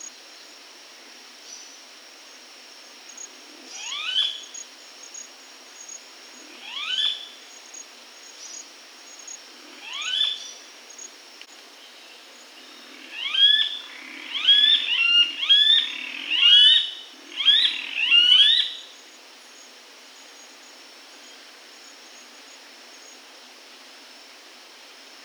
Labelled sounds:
Blackish Rail (Pardirallus nigricans)
- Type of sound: song